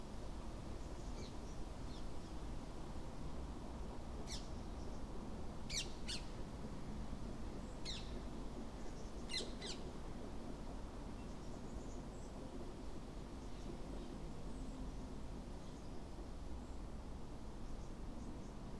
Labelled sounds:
Rose-ringed Parakeet (Psittacula krameri)
- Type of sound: call
- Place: Great Britain (near London), Greater London, England, United Kingdom
- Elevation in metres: 70
- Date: 2020-07-25 06:00